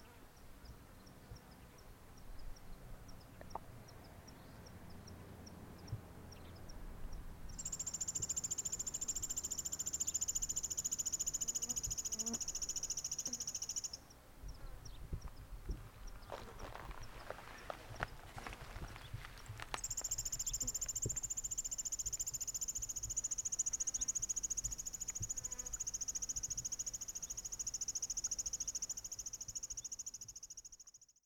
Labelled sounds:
Arabian Babbler (Argya squamiceps)
- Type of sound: call